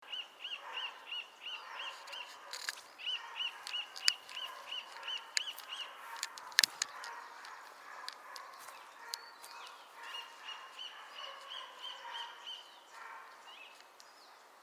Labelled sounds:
Roadside Hawk (Rupornis magnirostris)
- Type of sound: song
- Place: Cundinamarca, Bogotá D.C., Parque La Florida, Colombia
- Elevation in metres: 2500
- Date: 2016-05-04 08:30